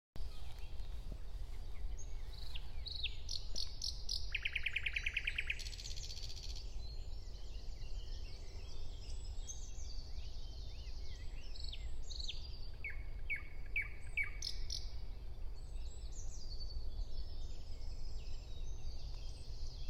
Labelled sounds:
Thrush Nightingale (Luscinia luscinia)
- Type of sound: song
- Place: Kapellebrug, Hulst, Zeeland, Netherlands
- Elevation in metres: 0
- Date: 2021-06-04 08:36
- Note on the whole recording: Not modified. After c 3.5 minute the bird sings louder. Open deciduous forest with large oak trees; the bird was singing from thick scrub. Thrush Nightingale is a vagrant in the Netherlands